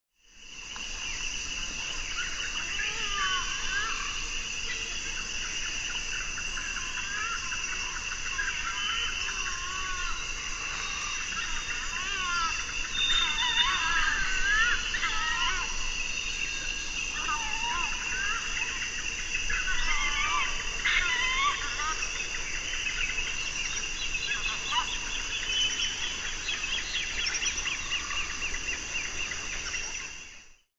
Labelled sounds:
Black-casqued Hornbill (Ceratogymna atrata)
- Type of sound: call
- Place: Kakum National Park, Ghana
- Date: 2022-03-22 06:30